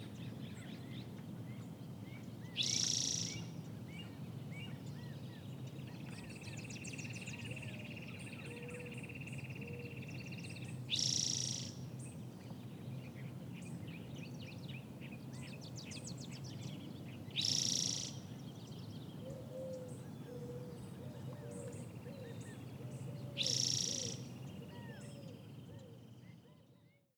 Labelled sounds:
Spotted Towhee (Pipilo maculatus)
- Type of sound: song